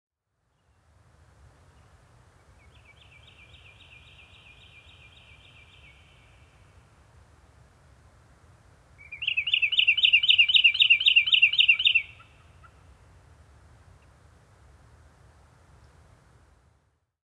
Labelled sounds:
Wood Sandpiper (Tringa glareola)
- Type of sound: song
- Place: Storsjödeltat, Ljungdalen Jämtland, Sweden
- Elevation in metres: 550
- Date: 2022-06-01 23:30